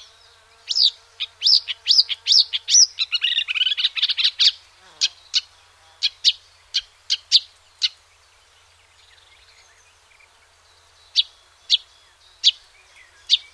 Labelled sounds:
Marsh Warbler (Acrocephalus palustris)
- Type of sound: song